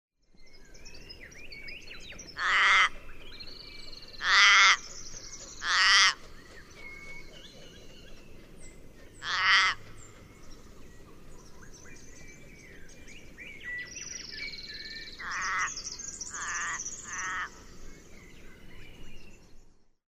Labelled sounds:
Forest Raven (Corvus tasmanicus)
- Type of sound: call
- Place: Cloudy Bay road, Bruny, Tasmania, Australia
- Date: 2023-11-01 07:00